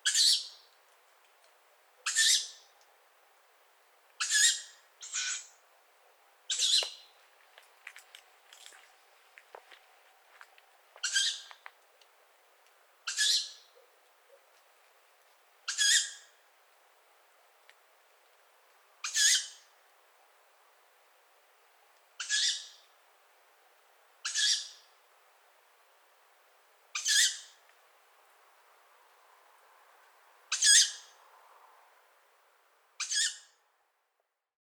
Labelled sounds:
Tawny Owl (Strix aluco)
- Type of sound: begging call